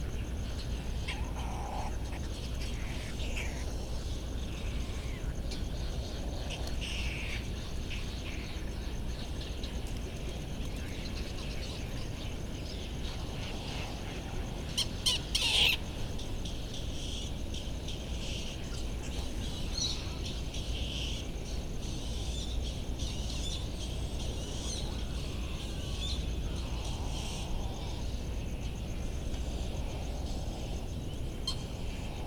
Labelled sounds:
Bonin Petrel (Pterodroma hypoleuca)